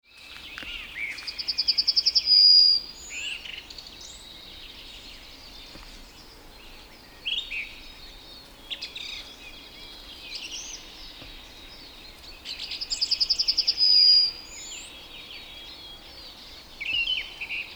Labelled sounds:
Yellowhammer (Emberiza citrinella)
- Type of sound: song
- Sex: male
- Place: Gmina Lipowiec Kościelny (near Cegielnia Lewicka), mławski, mazowieckie, Poland
- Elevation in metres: 160
- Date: 2017-03-23 07:00